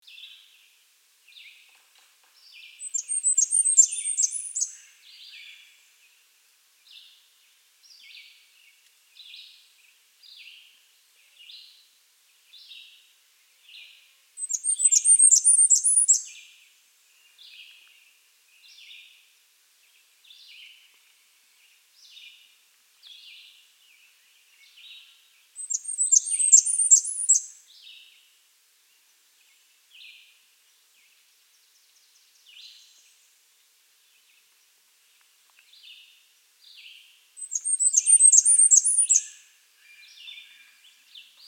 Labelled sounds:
Blackburnian Warbler (Setophaga fusca)
- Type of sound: song
- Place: Summit Peak Scenic Area, Porcupine Mountains SP, Ontonagon, Michigan, United States
- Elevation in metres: 460
- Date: 2013-07-11 08:44
- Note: Singing from high in Hemlock above the parking lot. Recorded with Olympus LS-10S and homemade parabolic reflector